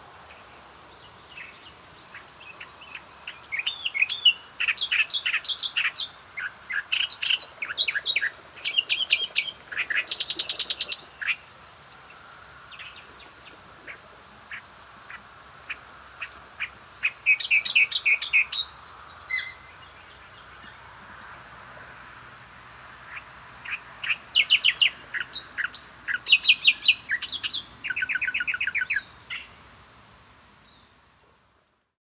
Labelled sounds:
Australian Reed Warbler (Acrocephalus australis)
- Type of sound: song